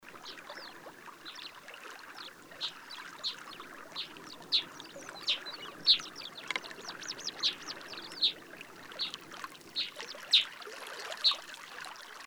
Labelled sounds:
Asian Rosy Finch (Leucosticte arctoa)
- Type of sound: call
- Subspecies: sushkini
- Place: Bayankhongorijn Khukh Nuur, Mongolia
- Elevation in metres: 3100
- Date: 2013-06-01 07:59